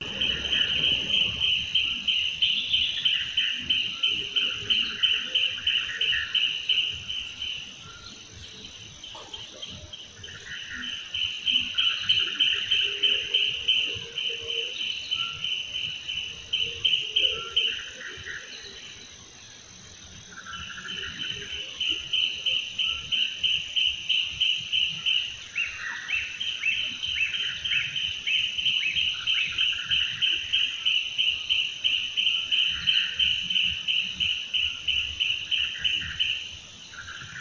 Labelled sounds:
Black-headed Apalis (Apalis melanocephala)
- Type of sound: song
- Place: Chama forest, Meru, Arusha Region, Tanzania
- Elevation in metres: 1300
- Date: 2020-10-22 9:55
- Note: two birds responding to each other with a little greenbul in the background